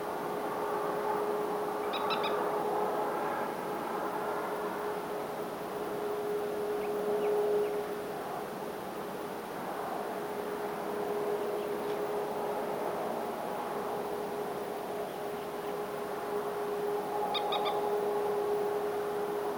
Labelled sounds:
Common Moorhen (Gallinula chloropus)
- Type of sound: nocturnal flight call
- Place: Saint-Rambert-d'Albon, Drôme, Auvergne-Rhône-Alpes, France
- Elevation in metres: 160
- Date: 2020-04-12 01:30